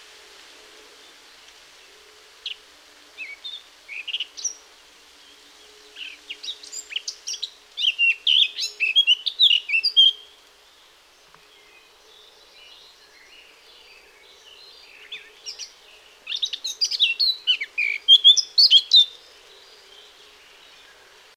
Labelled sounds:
Garden Warbler (Sylvia borin)
- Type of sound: song